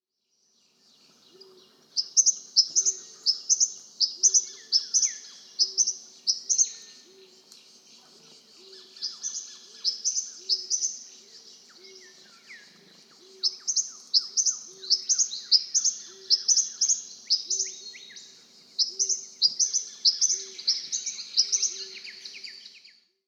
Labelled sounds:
Brown Gerygone (Gerygone mouki)
- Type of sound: song
- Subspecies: richmondi
- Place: Burralow Creek Campground, Blue Mountains, Australia
- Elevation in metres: 320
- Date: 2017-10-15 16:00